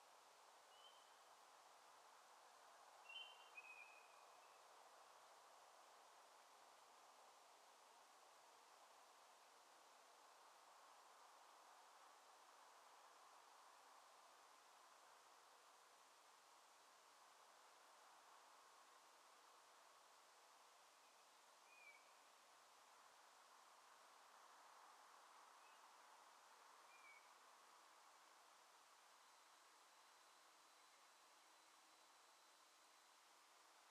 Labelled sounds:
European Golden Plover (Pluvialis apricaria)
- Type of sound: nocturnal flight call
- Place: Hov, Uppsala, Uppsala län, Sweden
- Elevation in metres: 30
- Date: 2021-04-20 23:27
- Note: Long distance call